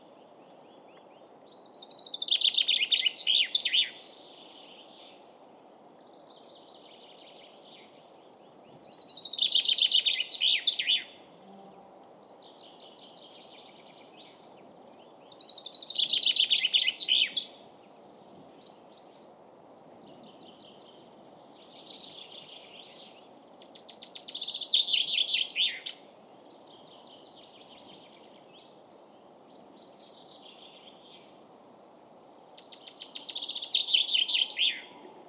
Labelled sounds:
Common Chaffinch (Fringilla coelebs)
- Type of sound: song
- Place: Baggböle, Umeå, Västerbottens län, Sweden
- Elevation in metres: 10
- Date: 2017-04-17 08:00